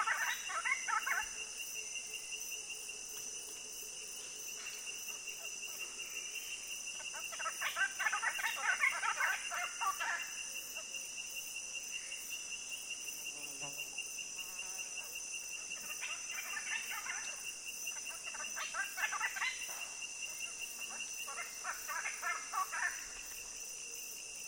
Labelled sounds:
Swamp Palm Bulbul (Thescelocichla leucopleura)
- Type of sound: song